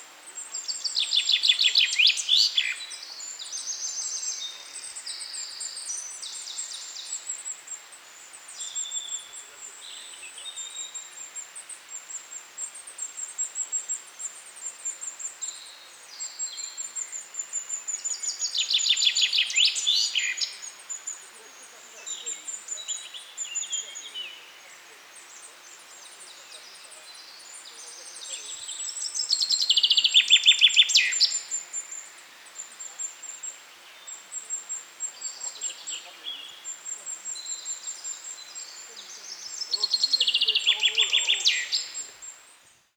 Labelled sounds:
Common Chaffinch (Fringilla coelebs)
- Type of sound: song